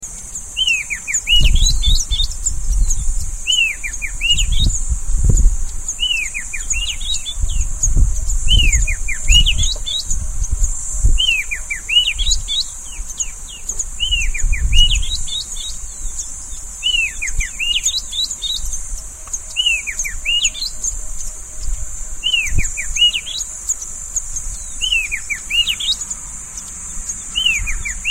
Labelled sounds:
White-browed Scrub Robin (Cercotrichas leucophrys)
- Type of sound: song
- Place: Graaff-Reinet, Western District, Eastern Cape, South Africa
- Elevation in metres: 800
- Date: 2016-01-01 07:30